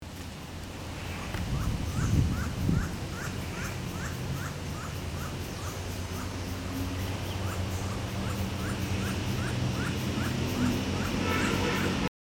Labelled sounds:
Groove-billed Toucanet (Aulacorhynchus sulcatus)
- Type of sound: call
- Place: Rancho Grande, Parque Nacional Henri Pittier, Aragua, Venezuela
- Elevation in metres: 1100
- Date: 2014-04-16 09:30
- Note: bird calling at the Andrew Field trail - Estacion Biologica Rancho Grande